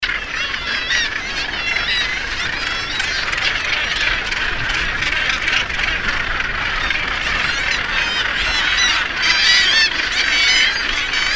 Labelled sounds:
Northern Gannet (Morus bassanus)
- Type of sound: call, flight call
- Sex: female, male
- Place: Bempton, East Riding of Yorkshire, England, United Kingdom
- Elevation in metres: 40
- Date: 2011-04-09 06:20
- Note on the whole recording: Gannet colony soundscape at RSPB Bempton Cliffs... parabolic ... only mainland breeding colony in England ... be grateful this hasn't got aroma vision